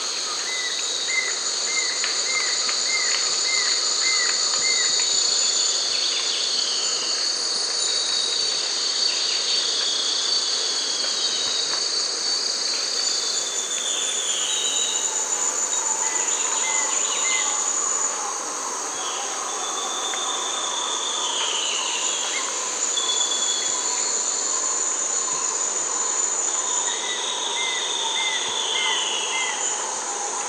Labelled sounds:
Sclater's Antwren (Myrmotherula sclateri)
- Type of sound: song
- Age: adult
- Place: Machadinho d'Oeste, Rondônia, Brazil
- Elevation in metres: 120
- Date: 2023-09-23 08:00